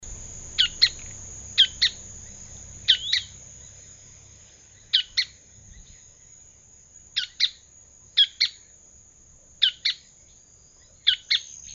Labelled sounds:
Hoary-throated Spinetail (Synallaxis kollari)
- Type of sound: call, contact calls
- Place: Rio Uraricoara, Roraima, Brazil
- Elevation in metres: 80
- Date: 2006-08-11 11:30